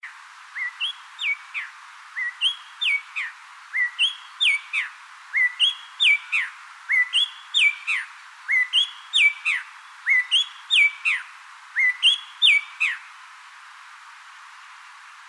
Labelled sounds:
Yellow-tailed Oriole (Icterus mesomelas)
- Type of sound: song
- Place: Vilcabamba, Loja, Ecuador
- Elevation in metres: 1200
- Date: 2014-12-16 06:30